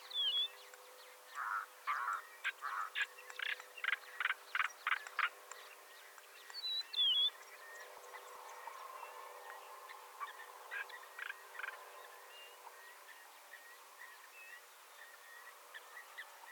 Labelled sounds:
Northern Black Korhaan (Afrotis afraoides)
- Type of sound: song
- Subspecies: afraoides
- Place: Faan Meintjes Nature Reserve (near Klerksdorp), Southern DC, North West, South Africa
- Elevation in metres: 1400
- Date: 2019-10-28 06:06